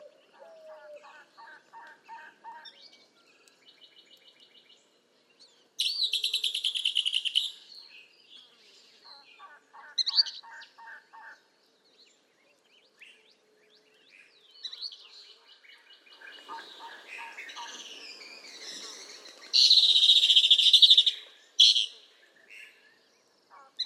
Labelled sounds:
Thick-billed Kingbird (Tyrannus crassirostris)
- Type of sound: call